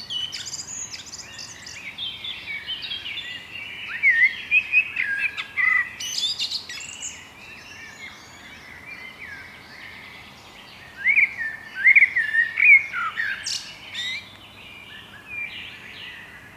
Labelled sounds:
Common Blackbird (Turdus merula)
- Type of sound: song